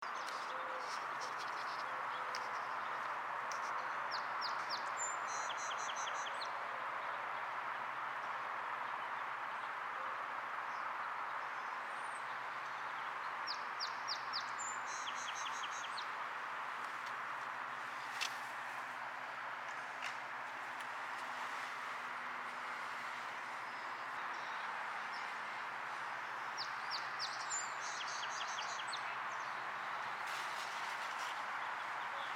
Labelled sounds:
Song Sparrow (Melospiza melodia)
- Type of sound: song
- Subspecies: heermanni
- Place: Fallbrook, San Diego County, California, United States
- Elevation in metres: 110
- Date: 2016-02-20 08:00